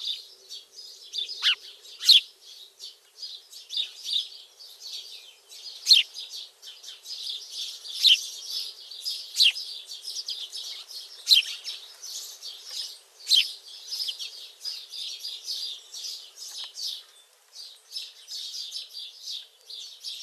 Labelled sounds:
House Sparrow (Passer domesticus)